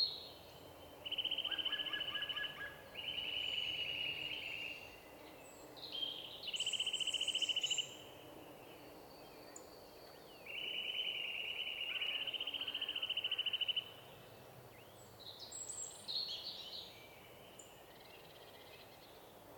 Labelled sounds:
European Green Woodpecker (Picus viridis)
- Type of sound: call, song
- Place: Tyresta National Park, Sweden
- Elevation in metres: 70
- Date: 2024-04-13 09:30